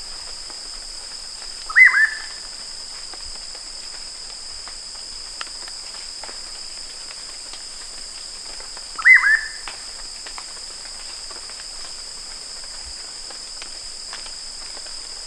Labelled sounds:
Bar-bellied Pitta (Hydrornis elliotii)
- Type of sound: song